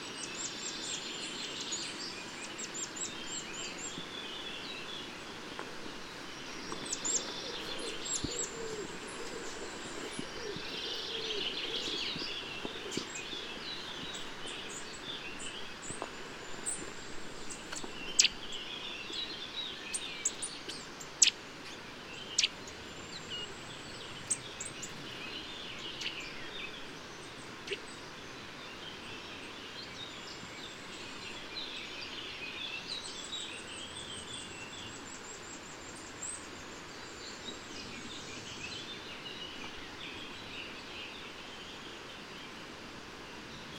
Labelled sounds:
Eurasian Nuthatch (Sitta europaea)
- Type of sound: call